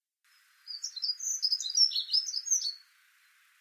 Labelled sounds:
Dunnock (Prunella modularis)
- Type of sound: song
- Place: Maarssen, Maarssen, Utrecht, Netherlands
- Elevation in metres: 0
- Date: 2013-04-09 12:00